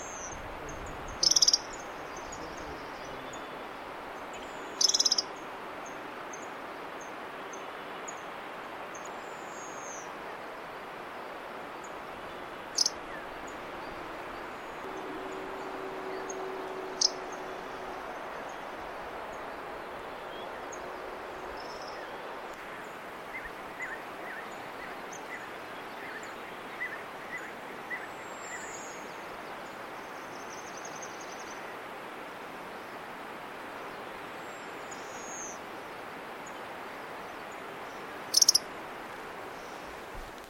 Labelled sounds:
Pink-rumped Rosefinch (Carpodacus waltoni)
- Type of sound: call
- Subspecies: eos
- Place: Mengbi Shan, Maerkang-Balangshan highway, Sichuan, China
- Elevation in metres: 4100
- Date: 2015-06-03 11:00